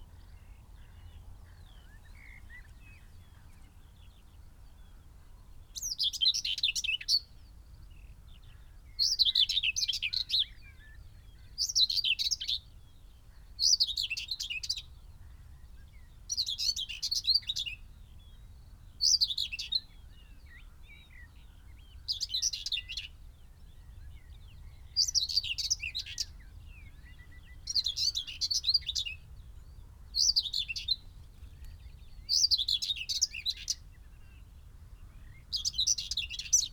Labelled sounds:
Common Whitethroat (Curruca communis)
- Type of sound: song